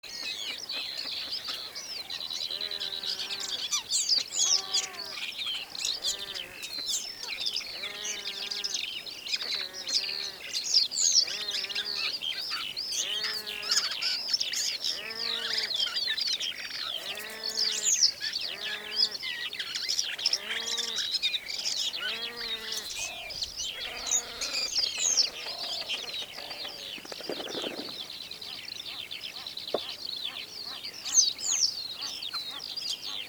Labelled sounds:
Great Crested Grebe (Podiceps cristatus)
- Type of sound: call, song
- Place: Abzelilovskiy rayon, Respublika Bashkortostan, Russian Federation
- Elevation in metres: 400
- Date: 2016-05-06 06:30